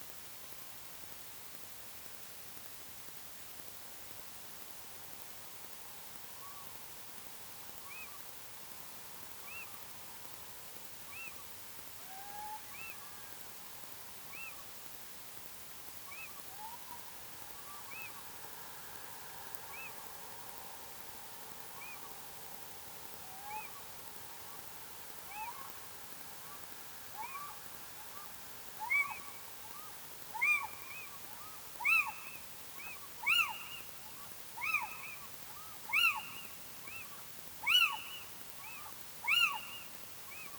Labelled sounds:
Little Owl (Athene noctua)
- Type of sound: call, flight call
- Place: Faumont, Nord, Hauts-de-France, France
- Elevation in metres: 40
- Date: 2020-03-19 19:30